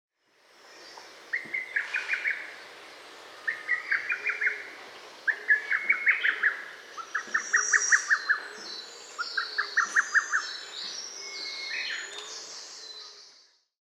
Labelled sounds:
Lesser Cuckoo (Cuculus poliocephalus)